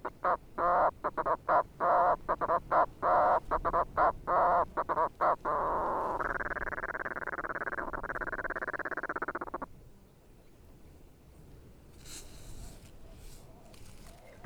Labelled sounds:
Slender-billed Prion (Pachyptila belcheri)
- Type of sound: song